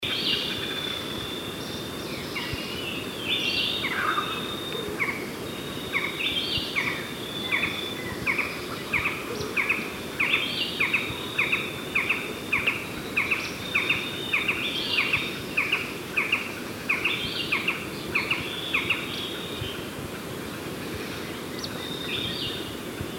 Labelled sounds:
Long-tailed Tapaculo (Scytalopus micropterus)
- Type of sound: song
- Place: Zamora-Chinchipe: Chinapinza at 1700 m, Ecuador
- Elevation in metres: 1700
- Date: 1990-09-21